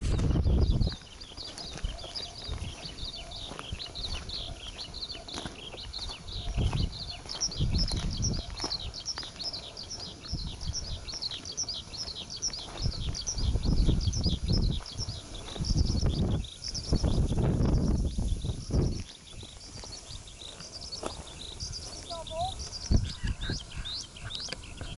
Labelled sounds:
Eurasian Skylark (Alauda arvensis)
- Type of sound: song
- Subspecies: japonica
- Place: Akiyoshidai Plateau, Japan
- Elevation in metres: 200
- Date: 2018-05-08 10:56